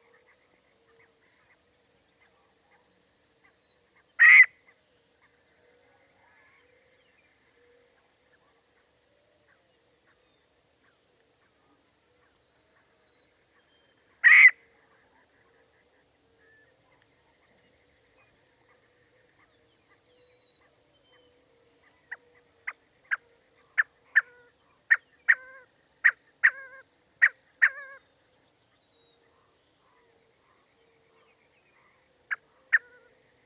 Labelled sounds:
Scaled Quail (Callipepla squamata)